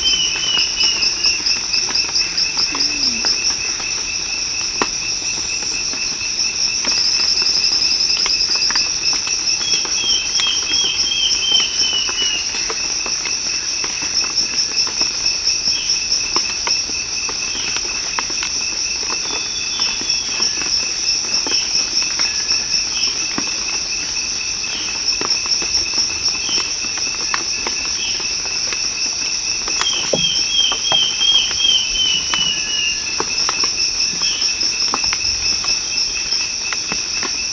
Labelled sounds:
Black-faced Antbird (Myrmoborus myotherinus)
- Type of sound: song